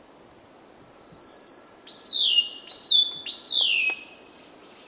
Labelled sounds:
Spot-throat (Modulatrix stictigula)
- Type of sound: song
- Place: Dibililo camp, Mafwemiro forest, Mpwapwa, Dodoma Region, Tanzania
- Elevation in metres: 1972
- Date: 2019-06-11 06:36